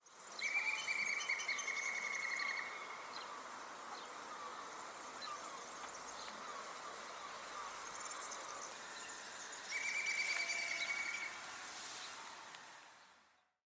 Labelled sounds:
Iberian Green Woodpecker (Picus sharpei)
- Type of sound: song
- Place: Colina do Sagrado Coração de Jesus, São Vicente, Braga, Portugal
- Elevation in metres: 240
- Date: 2022-02-23 11:36